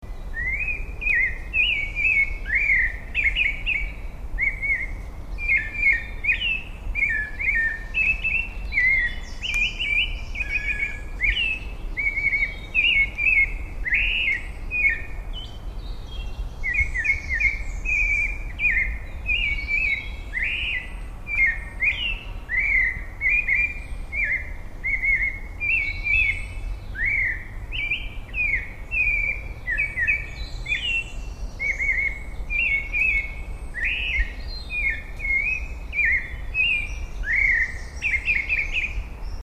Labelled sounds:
White-throated Thrush (Turdus assimilis)
- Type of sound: song
- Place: contreras Mexico DF, Mexico
- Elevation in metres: 2700
- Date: 2006-05-31 7:50